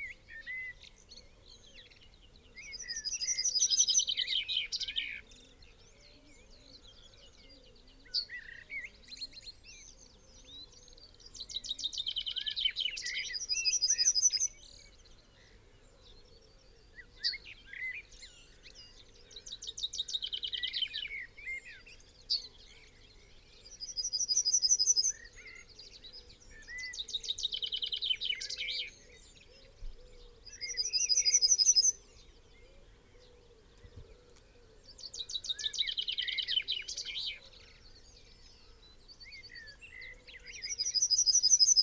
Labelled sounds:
Yellowhammer (Emberiza citrinella)